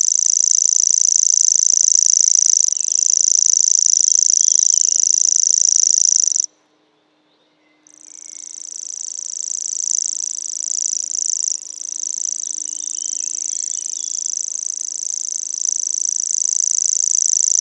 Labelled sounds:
Common Grasshopper Warbler (Locustella naevia)
- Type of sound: song